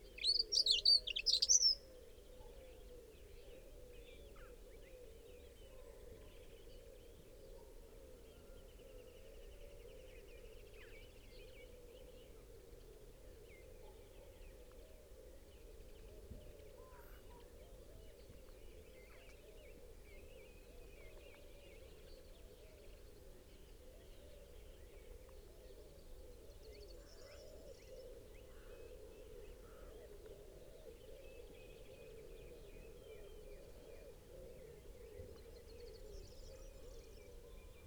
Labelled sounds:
Dunnock (Prunella modularis)
- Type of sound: song